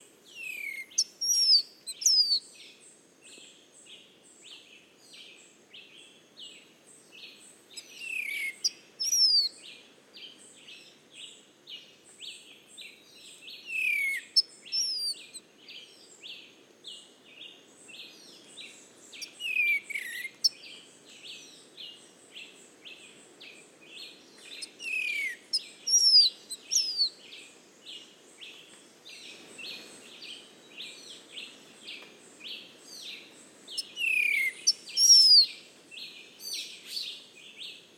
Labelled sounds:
Grey Trembler (Cinclocerthia gutturalis)
- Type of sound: song
- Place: Edmond Forest Reserve, St Lucia
- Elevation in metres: 420
- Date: 2005-07-09 15:00